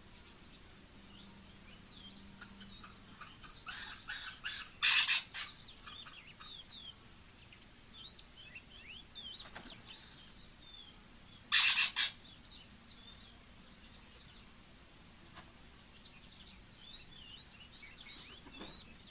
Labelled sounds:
Lesser Kestrel (Falco naumanni)